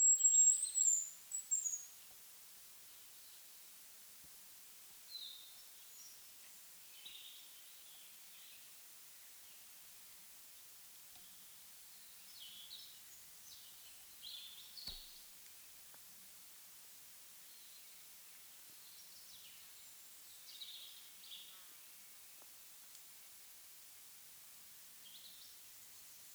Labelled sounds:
Hazel Grouse (Tetrastes bonasia)
- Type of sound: song